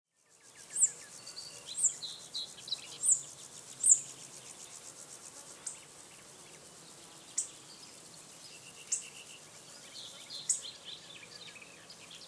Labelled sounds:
Hawfinch (Coccothraustes coccothraustes)
- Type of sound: call
- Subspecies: nigricans
- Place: Darkesh, Maneh Va Samalqan, North Khorasan Province, Iran
- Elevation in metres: 1400
- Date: 2022-04-29 13:30